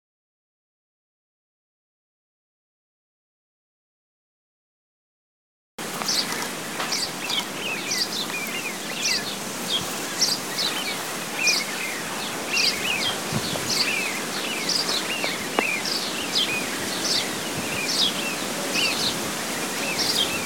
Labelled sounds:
Grey Hypocolius (Hypocolius ampelinus)
- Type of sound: call
- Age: adult
- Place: Mudayy, Dhofar, Oman
- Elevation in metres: 500
- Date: 2022-03-09 16:20
- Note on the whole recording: Flock of c. 15 birds feeding and loafing in a small patch of date palms